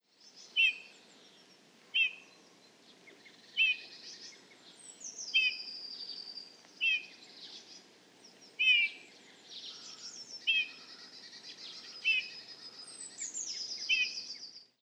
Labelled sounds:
Eurasian Bullfinch (Pyrrhula pyrrhula)
- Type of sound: call
- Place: Baggböle, Umeå, Västerbottens län, Sweden
- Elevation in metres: 10
- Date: 2022-02-20 08:00